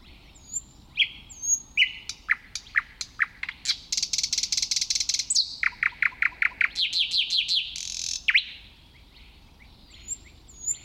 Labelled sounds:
Thrush Nightingale (Luscinia luscinia)
- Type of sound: song